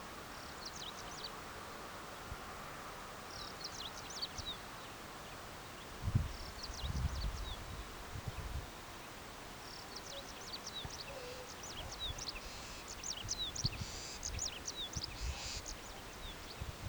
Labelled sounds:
Hellmayr's Pipit (Anthus hellmayri)
- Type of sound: song
- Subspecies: dabbenei
- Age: adult
- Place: Nueva Imperial, Cautín, Araucanía, Chile
- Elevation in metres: 50
- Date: 2013-11-24 09:30